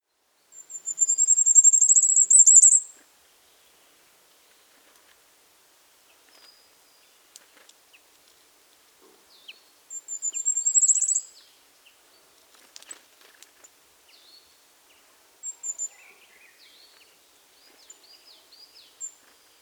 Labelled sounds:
Common Firecrest (Regulus ignicapilla)
- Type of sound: song?
- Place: Malga Maso, Lessinia, Verona, Italy
- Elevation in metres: 1400
- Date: 2012-02-17 10:00